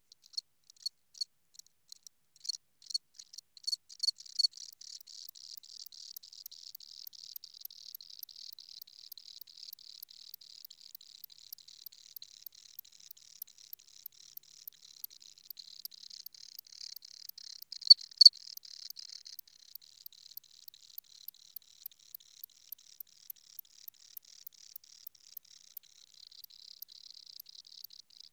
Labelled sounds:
Two-spotted Cricket (Gryllus bimaculatus)
- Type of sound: courtship song